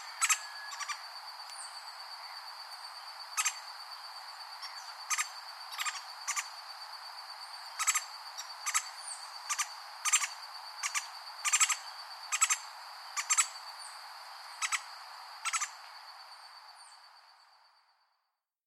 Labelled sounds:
Guayaquil Woodpecker (Campephilus gayaquilensis)
- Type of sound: call